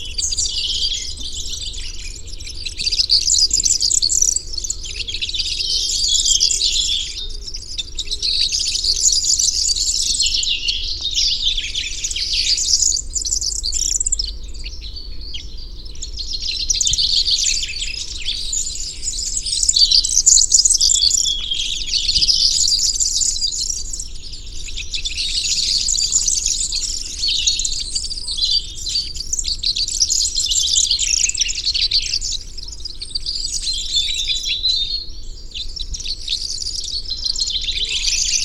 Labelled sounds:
Corn Bunting (Emberiza calandra)